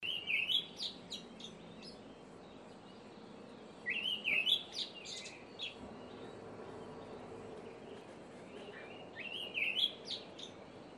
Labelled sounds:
Olive Thrush (Turdus olivaceus)
- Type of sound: song
- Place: Grahamstown, Western District, Eastern Cape, South Africa
- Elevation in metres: 600
- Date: 2017-02-24 05:30
- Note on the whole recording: First bird heard in the dawn chorus at 5.15 am in summer in a suburban garden